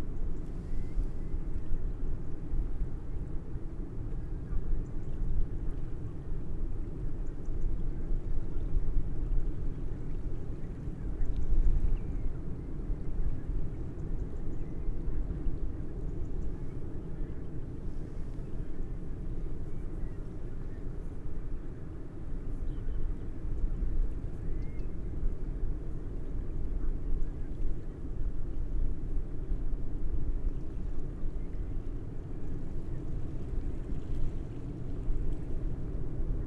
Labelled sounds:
Pink-footed Goose (Anser brachyrhynchus)